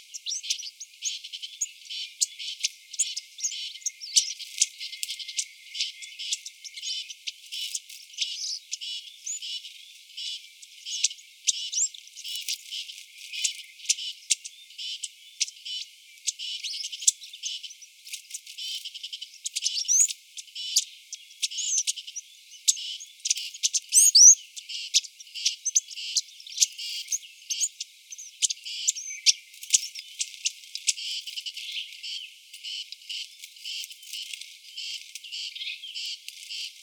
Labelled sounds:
Blue Waxbill (Uraeginthus angolensis)
- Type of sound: call
- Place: Hoedspruit, South Africa
- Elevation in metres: 550
- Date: 2020-04-23 07:00
- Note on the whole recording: Tree Squirrel competing loudly with the waxbills